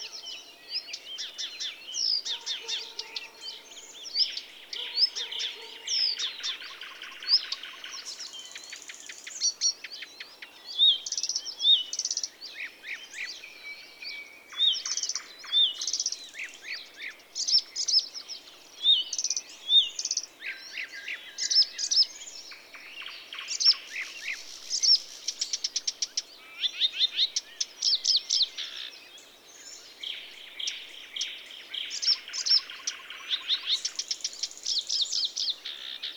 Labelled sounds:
Blyth's Reed Warbler (Acrocephalus dumetorum)